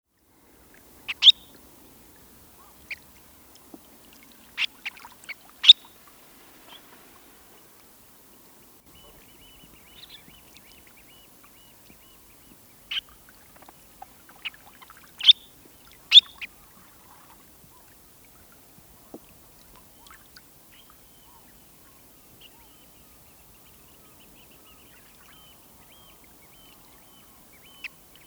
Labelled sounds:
Purple Sandpiper (Calidris maritima)
- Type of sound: call, flight call
- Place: Nesseby, Vadsø, Varanger, Finnmark, Norway
- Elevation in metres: 0
- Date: 2016-04-01 14:28
- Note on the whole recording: Before breeding, a small flock fouraging and displaying on the beach